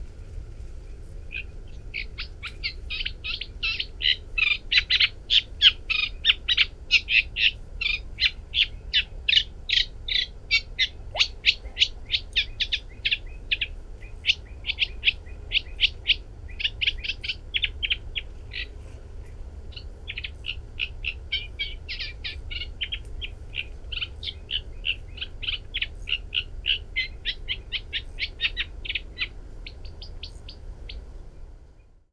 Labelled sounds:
Eurasian Reed Warbler (Acrocephalus scirpaceus)
- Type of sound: song
- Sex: male
- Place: Hyères, Var, Provence-Alpes-Côte d'Azur, France
- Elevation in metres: 0
- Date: 2020-05-20 16:54